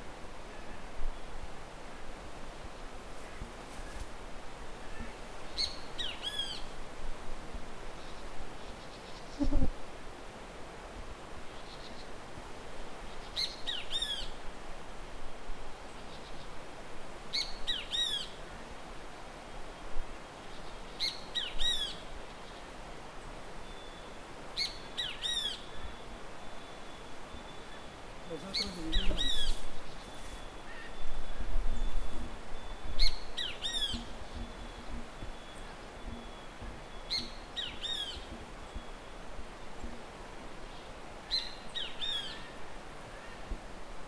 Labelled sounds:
Great Kiskadee (Pitangus sulphuratus)
- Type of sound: song